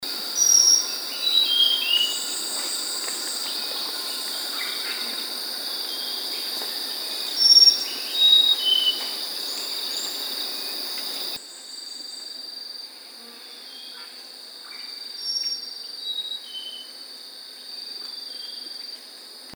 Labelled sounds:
Grey-chested Jungle Flycatcher (Cyornis umbratilis)
- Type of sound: song
- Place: Bakalalan to Mt Murud trail, Sarawak, Malaysia
- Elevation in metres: 1030
- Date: 2014-04-13 07:38